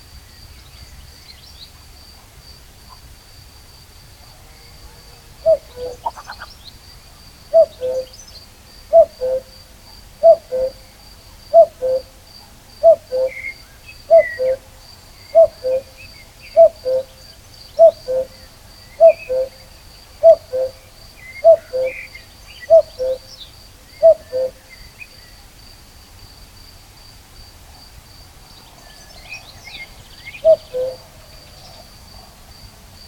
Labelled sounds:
Common Cuckoo (Cuculus canorus)
- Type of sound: song